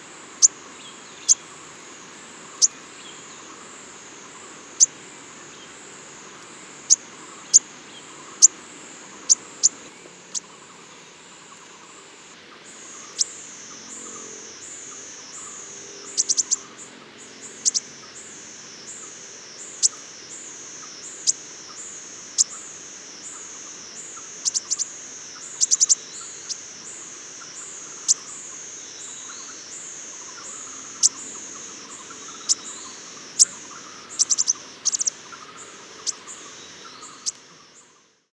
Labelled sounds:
Black-throated Sunbird (Aethopyga saturata)
- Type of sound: call